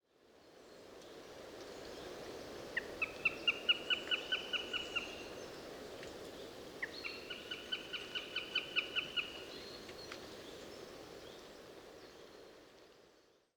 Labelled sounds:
Northern Goshawk (Accipiter gentilis)
- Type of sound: call
- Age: adult
- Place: Laguna de Constanzana (near Bernardos), Segovia, Castilla y León, Spain
- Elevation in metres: 800
- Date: 2022-03-18 13:00
- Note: Bird inside of mixed pine forest